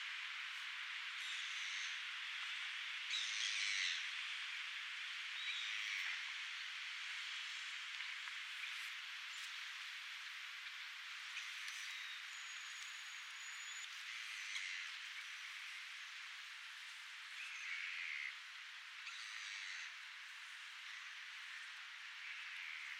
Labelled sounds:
Black-headed Gull (Chroicocephalus ridibundus)
- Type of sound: call
- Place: Hamburg, Hamburg, Germany
- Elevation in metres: 20
- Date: 2016-09-15 07:00